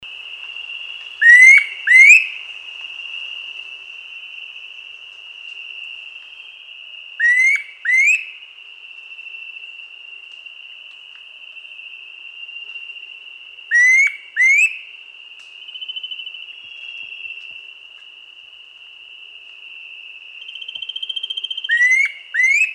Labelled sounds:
Santa Marta Antpitta (Grallaria bangsi)
- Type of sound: song
- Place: El Dorado lodge, Cumbre trail, Santa Marta, Magdalena, Colombia
- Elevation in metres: 2150
- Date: 2019-06-02 09:31